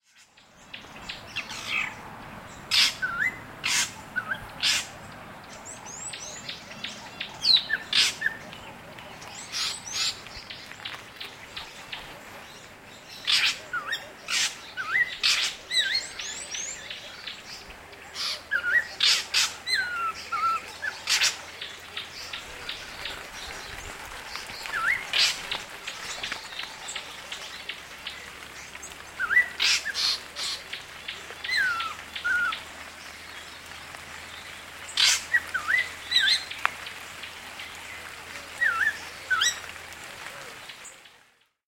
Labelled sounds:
Fork-tailed Drongo (Dicrurus adsimilis)
- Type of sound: song
- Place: Ngamiland South District, North West, Botswana
- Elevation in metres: 950
- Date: 2014-02-11 12:10
- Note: I can't remember the record. Is it a Fork-tailed Drongo?